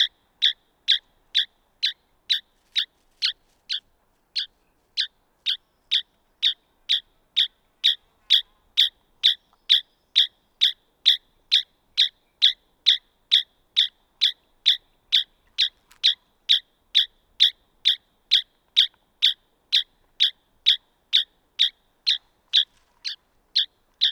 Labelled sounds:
Neblina Tapaculo (Scytalopus altirostris)
- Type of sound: song